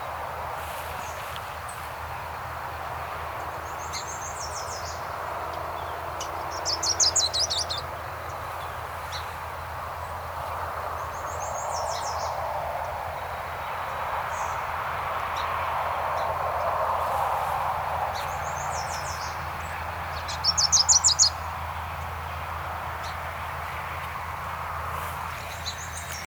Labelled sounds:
Wilson's Warbler (Cardellina pusilla)
- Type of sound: song